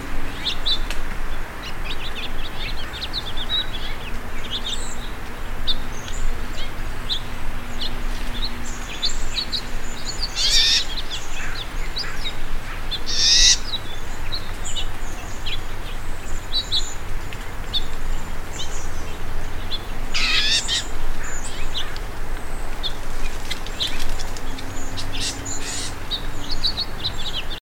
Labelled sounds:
Warbling Vireo (Vireo gilvus)
- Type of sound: call